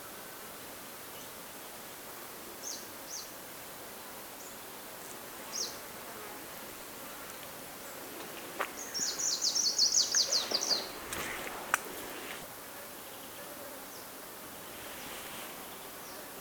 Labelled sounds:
Greenish Warbler (Phylloscopus trochiloides)